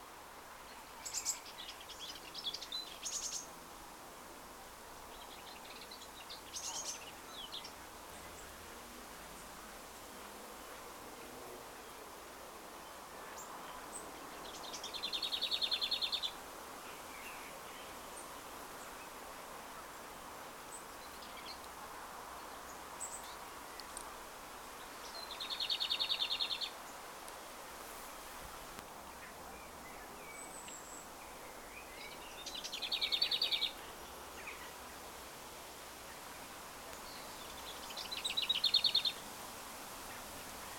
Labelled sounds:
Lesser Whitethroat (Curruca curruca)
- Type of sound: song